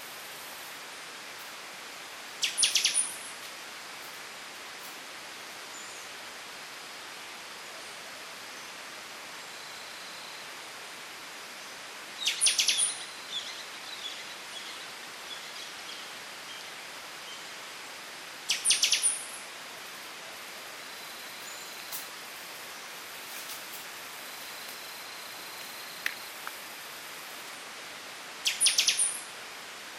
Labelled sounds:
Buffy-fronted Seedeater (Sporophila frontalis)
- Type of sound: song